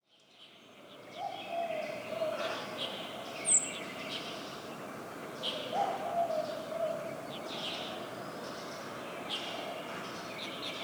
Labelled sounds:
Pale Thrush (Turdus pallidus)
- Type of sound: call
- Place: Tianlin Community, Shanghai, China
- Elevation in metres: 10
- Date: 2022-11-06 06:41